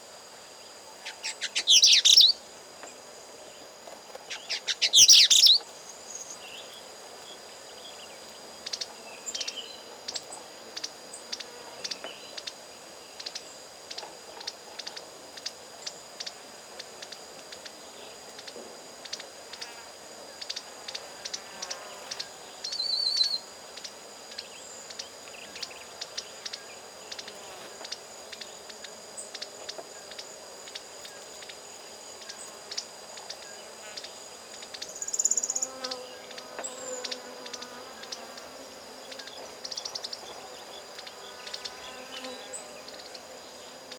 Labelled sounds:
Dusky Indigobird (Vidua funerea)
- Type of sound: call